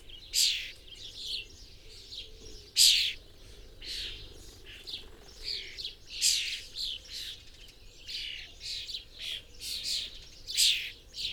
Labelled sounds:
Common Starling (Sturnus vulgaris)
- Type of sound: call